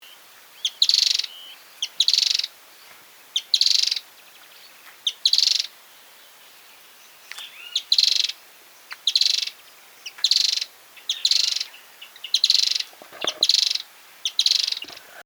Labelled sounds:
Firewood-gatherer (Anumbius annumbi)
- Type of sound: song
- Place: Sapucaia, Rio de Janeiro, Brazil
- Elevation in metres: 320
- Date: 2017-08-28 14:30